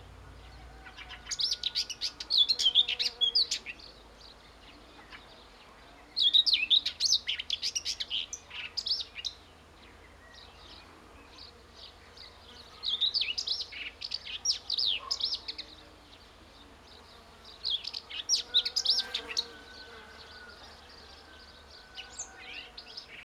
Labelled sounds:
Common Whitethroat (Curruca communis)